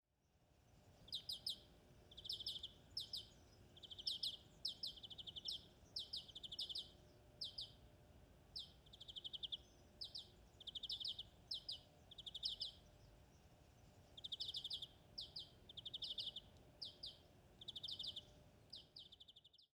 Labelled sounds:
European Greenfinch (Chloris chloris)
- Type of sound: call, song
- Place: Tarragonès (near Vila-seca), Tarragona, Catalunya, Spain
- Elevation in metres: 20
- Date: 2024-04-27 18:15